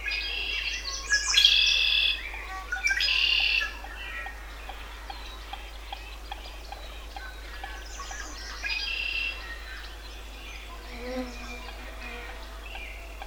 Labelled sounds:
Red-winged Blackbird (Agelaius phoeniceus)
- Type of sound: song